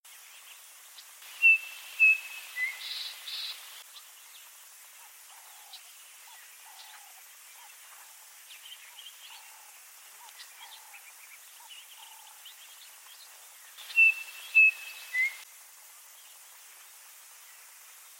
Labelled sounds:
Chinspot Batis (Batis molitor)
- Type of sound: call
- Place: Port Alfred, Western District, Eastern Cape, South Africa
- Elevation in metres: 160
- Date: 2016-08-28 10:00
- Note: Two calls from a Chinspot Batis in thornveld